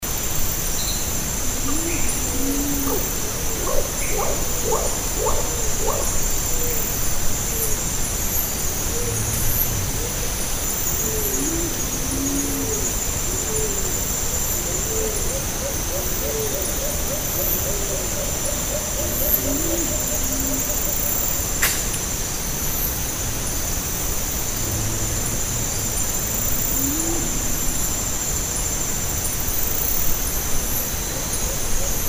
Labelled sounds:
Chestnut-bellied Imperial Pigeon (Ducula brenchleyi)
- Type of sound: song
- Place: mid Baranaigasi Ridge, Makira, Solomon Islands
- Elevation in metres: 550
- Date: 2006-12-06 17:20
- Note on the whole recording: Supposedly seen well. Tape ref. Edirol